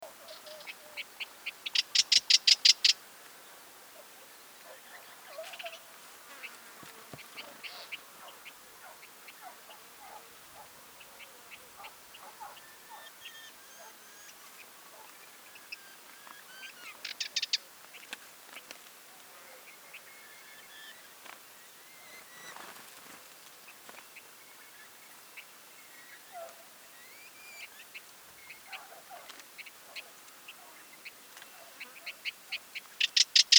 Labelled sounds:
Sardinian Warbler (Curruca melanocephala)
- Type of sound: call
- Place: Su Nuragheddu, Sardegna, Italy
- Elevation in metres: 260
- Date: 2018-08-12